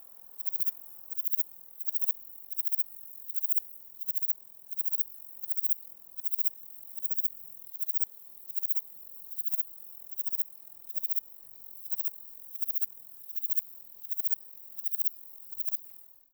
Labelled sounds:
Grey Bush-Cricket (Platycleis albopunctata)